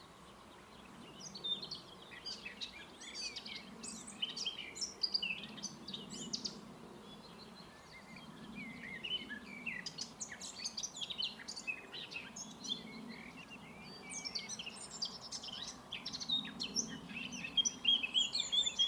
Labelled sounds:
Eurasian Blackcap (Sylvia atricapilla)
- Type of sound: song